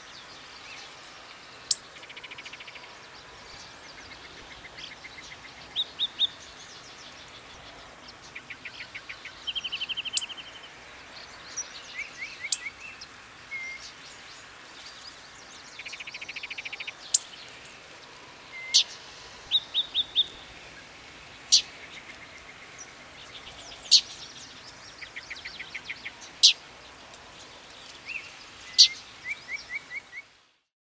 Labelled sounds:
Common Yellowthroat (Geothlypis trichas)
- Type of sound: call